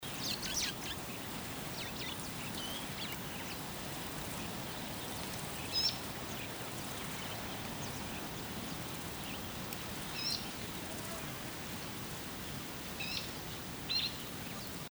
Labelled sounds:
Grey-backed Camaroptera (Camaroptera brevicaudata)
- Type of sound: call
- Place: Ferlo Sud Reserve, Senegal
- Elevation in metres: 70
- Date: 2017-11-16 12:30